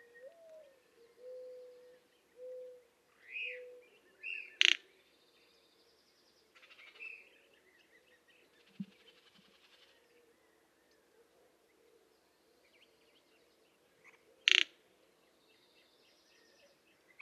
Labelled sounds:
Greater Roadrunner (Geococcyx californianus)
- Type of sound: bill rattle